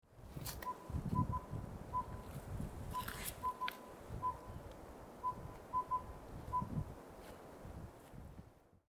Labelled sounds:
Collared Owlet (Taenioptynx brodiei)
- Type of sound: song
- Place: Sankri (Supin Range), Govind National Park, India
- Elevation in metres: 1970
- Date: 2024-03-09 16:58